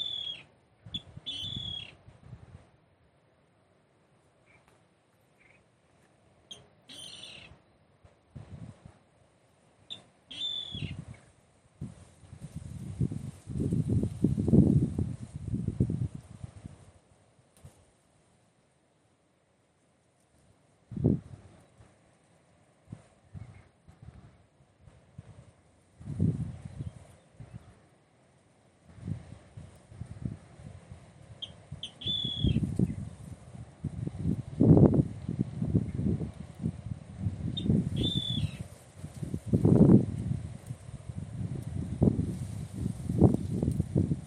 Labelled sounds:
Water Rail (Rallus aquaticus)